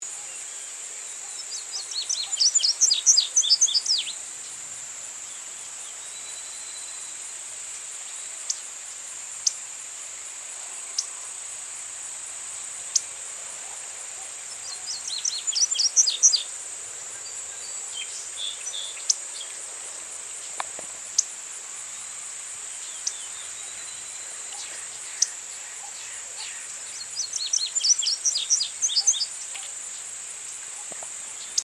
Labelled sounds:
Indigo Bunting (Passerina cyanea)
- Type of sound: call, song
- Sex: female, male
- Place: Tama (near Burlington), Des Moines, Iowa, United States
- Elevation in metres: 220
- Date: 2017-07-27 11:00
- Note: About 20ft away in a hedgerow, female calling in background